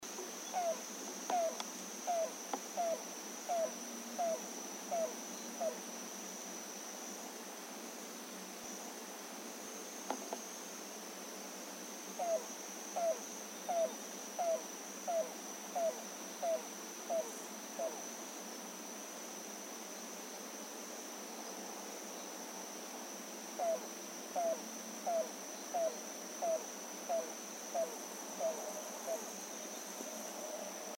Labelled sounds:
Yellow-billed Cuckoo (Coccyzus americanus)
- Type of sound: song
- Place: Hisle Park, United States
- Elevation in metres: 300
- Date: 2015-07-19 09:00